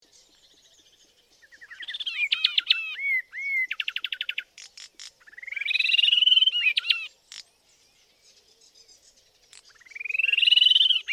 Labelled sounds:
Grey-capped Warbler (Eminia lepida)
- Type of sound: song
- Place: Speke Bay Lodge, Tanzania
- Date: 2007-05-20
- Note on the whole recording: songs of two birds